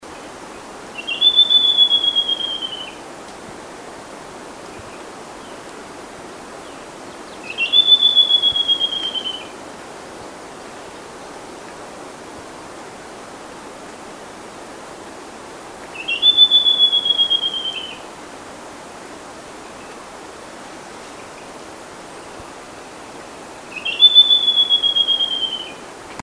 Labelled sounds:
Slaty-crowned Antpitta (Grallaricula nana)
- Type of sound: song
- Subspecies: occidentalis
- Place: Reserva Tapichalaca, Valladolid, Zamora-Chinchipe, Ecuador
- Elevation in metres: 2450
- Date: 2009-02-13